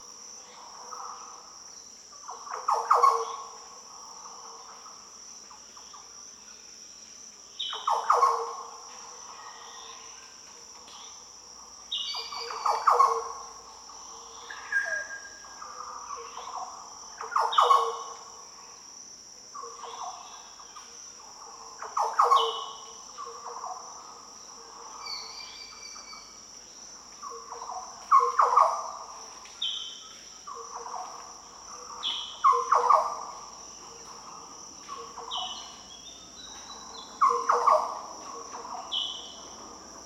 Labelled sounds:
Green Oriole (Oriolus flavocinctus)
- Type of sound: song
- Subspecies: flavotinctus
- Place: Daintree, Queensland, Australia
- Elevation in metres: 20
- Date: 2013-11-07 17:30